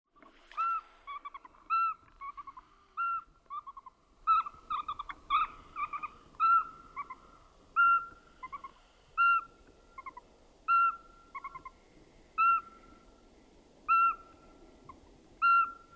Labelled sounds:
Eurasian Pygmy Owl (Glaucidium passerinum)
- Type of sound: song
- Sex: male
- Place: Ringsaker, Hedmark, Norway
- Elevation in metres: 650
- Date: 2015-01-03 15:33